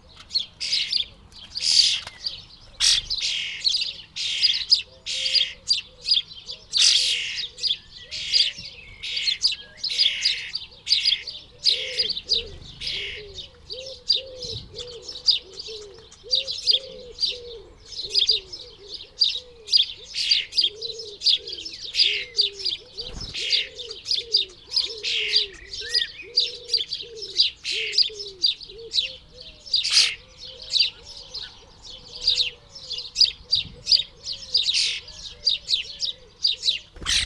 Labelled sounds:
Common Starling (Sturnus vulgaris)